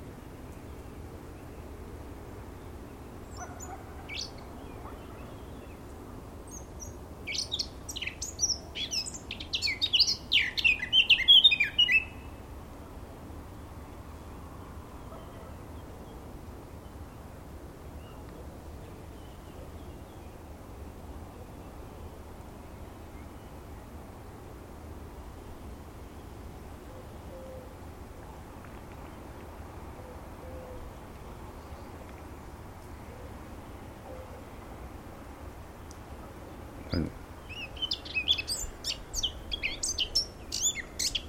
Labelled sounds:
Eurasian Blackcap (Sylvia atricapilla)
- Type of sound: song